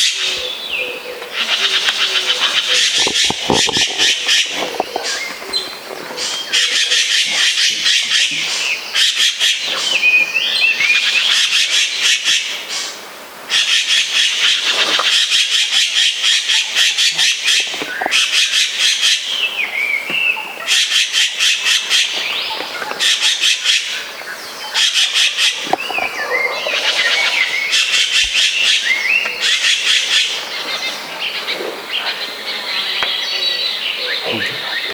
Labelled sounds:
Red-billed Blue Magpie (Urocissa erythroryncha)
- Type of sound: alarm call